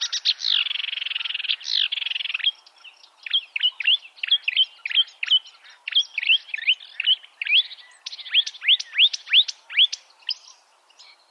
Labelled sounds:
Marsh Warbler (Acrocephalus palustris)
- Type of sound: song